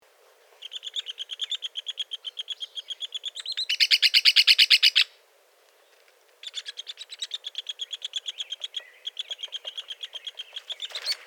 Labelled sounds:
Arizona Woodpecker (Leuconotopicus arizonae)
- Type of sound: begging call
- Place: Madera Canyon, Santa Cruz Co., Arizona, United States
- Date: 2009-06-03 06:00
- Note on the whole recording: calls from an older nestling